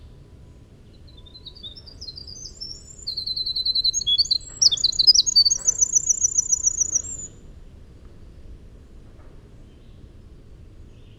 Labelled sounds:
Winter Wren (Troglodytes hiemalis)
- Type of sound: song
- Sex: male
- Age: adult
- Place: Mont Royal Cemetery, Montréal, Québec, Canada
- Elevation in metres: 160
- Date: 2023-07-12 08:30
- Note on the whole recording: The wren was heard singing down below out of sight. I was up on a ridge and it was far below and hard to hear well or tell where exactly it was. After some very poor recordings of it, I decided to try using minimal playback to get a response and it came up rather close and sang a number of times loudly, but remained unseen the entire time. After getting a couple recordings I left the bird alone. Feeling slightly conflicted...a little guilty for having played a recording to it, but also happy to get these recordings. Habitat was a (mostly? entirely?) deciduous forest on the edge of the mountain. There were some open areas to my back and the bird was in the dense vegetation. It was unseen but I am quite sure it was the same bird as XC816014 despite the slightly different song